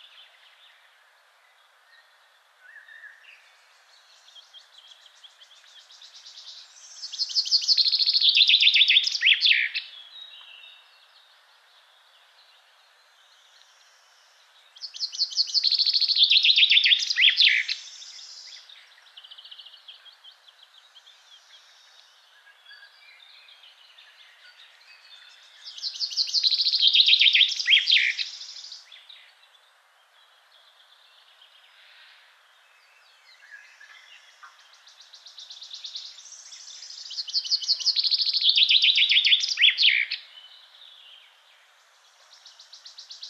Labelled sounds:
Common Chaffinch (Fringilla coelebs)
- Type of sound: song